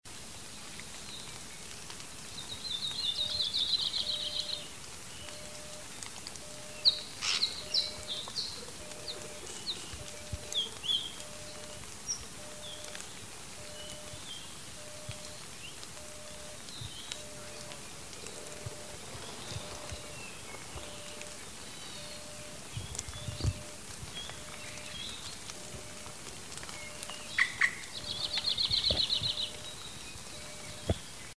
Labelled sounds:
Hawaii Creeper (Loxops mana)
- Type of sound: song
- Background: Iiwi (Drepanis coccinea)
- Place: Hakalau NWR, E slope Mauna Kea, Hawai'i (Big Island), HA, United States
- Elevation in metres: 1900
- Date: 2007-03-25 15:00
- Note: Natural song (Junco-like) from 12-15m up. Unseen. 'End of tape' beep from TCM-5000